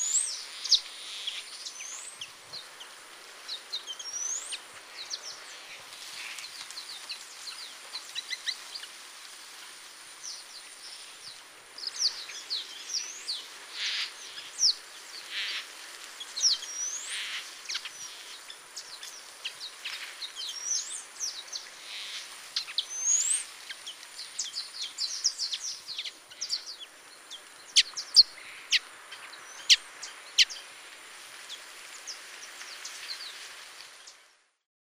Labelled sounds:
Black-headed Weaver (Ploceus melanocephalus)